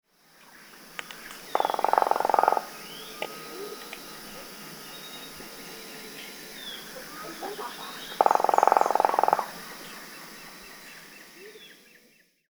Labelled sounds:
Pale-crested Woodpecker (Celeus lugubris)
- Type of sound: tamborilar
- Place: Pousada Pequi - Trilha Beira-Rio, Brazil
- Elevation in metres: 135
- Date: 2019-06-28 07:30